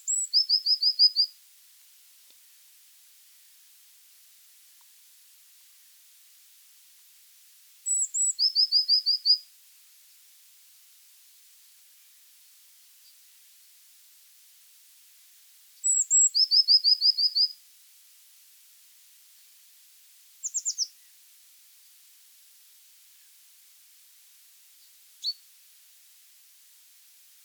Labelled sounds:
Eurasian Blue Tit (Cyanistes caeruleus)
- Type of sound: alarm call
- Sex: male
- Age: adult
- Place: Gmina Łabowa (near Kotów), nowosądecki, Małopolskie, Poland
- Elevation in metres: 800
- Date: 2020-06-20 10:30